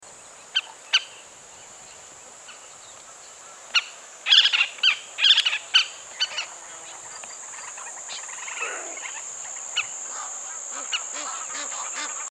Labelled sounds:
Collared Pratincole (Glareola pratincola)
- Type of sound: flight call
- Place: Lake Manyara National Park, road loop to lake, Babati, Arusha, Tanzania
- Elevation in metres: 950
- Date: 2017-10-31 09:21